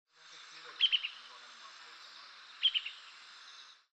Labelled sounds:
Brown-hooded Kingfisher (Halcyon albiventris)